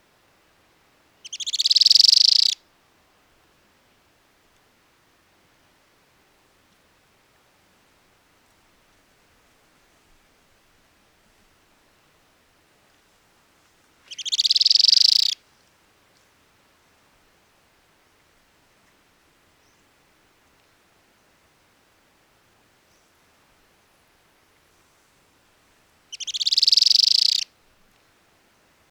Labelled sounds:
Streak-backed Canastero (Asthenes wyatti)
- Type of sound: song